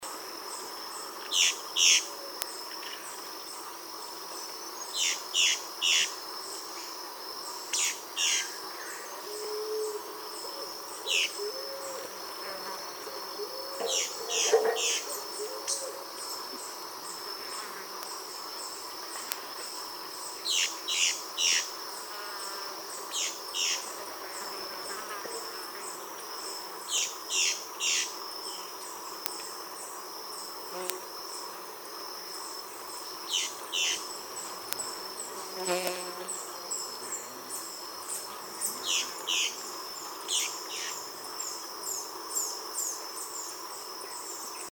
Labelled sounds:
Star-throated Antwren (Rhopias gularis)
- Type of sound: call
- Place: Parque do Zizo, Sao Paulo state, Brazil
- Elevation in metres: 700
- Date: 2006-02-04 18:12